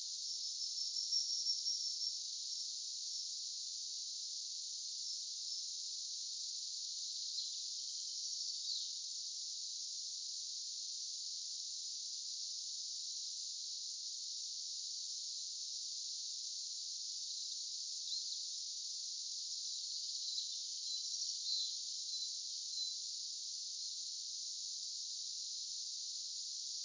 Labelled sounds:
Common Kingfisher (Alcedo atthis)
- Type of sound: call